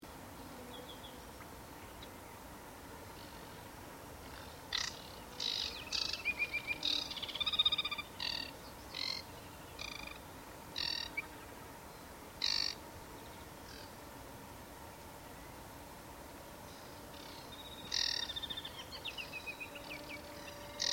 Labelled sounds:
Aquatic Warbler (Acrocephalus paludicola)
- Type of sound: song
- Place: Biebrza Marshes, Poland
- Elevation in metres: 110
- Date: 2008-06-06 20:59
- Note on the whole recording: Singing male from a peatbog